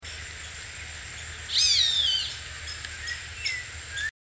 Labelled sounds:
Roadside Hawk (Rupornis magnirostris)
- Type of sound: song
- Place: Cantón San Andrés, Ciudad Arce, La Libertad, El Salvador
- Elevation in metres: 460
- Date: 2015-05-22 09:00